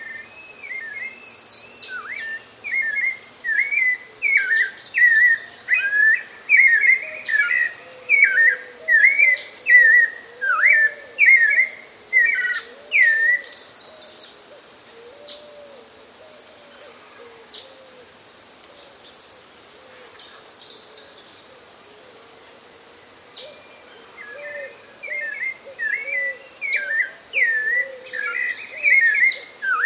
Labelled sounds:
White-necked Thrush (Turdus albicollis)